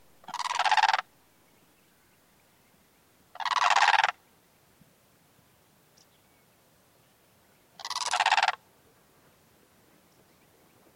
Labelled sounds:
Blue Crane (Grus paradisea)
- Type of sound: call
- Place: Port Elizabeth, Port Elizabeth, Eastern Cape, South Africa
- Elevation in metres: 10
- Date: 2017-02-28 09:00
- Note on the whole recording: No modifications to recording. Two birds standing in open grassland. Birds not visible during recording